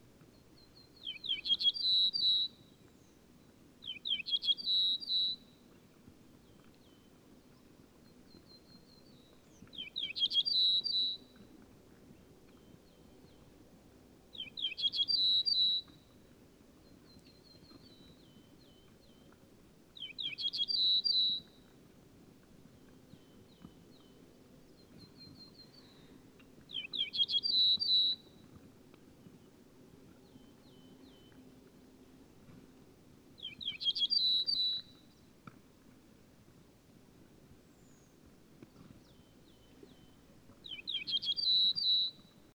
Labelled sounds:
Ortolan Bunting (Emberiza hortulana)
- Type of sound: song